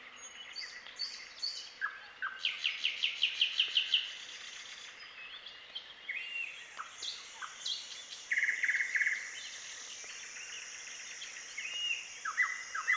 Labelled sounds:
Thrush Nightingale (Luscinia luscinia)
- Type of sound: song